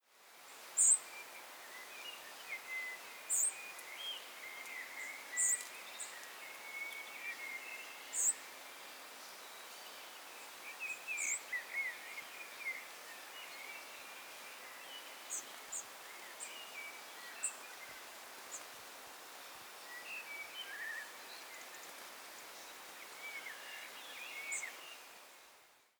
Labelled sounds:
Madeira Firecrest (Regulus madeirensis)
- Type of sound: call
- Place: Madeira, Portugal
- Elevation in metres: 800
- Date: 2016-04-29 15:05